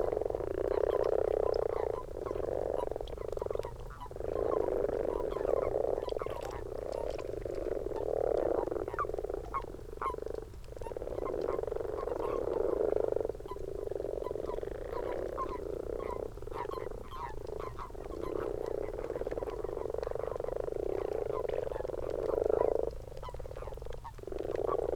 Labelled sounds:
Common Frog (Rana temporaria)
- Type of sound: advertisement call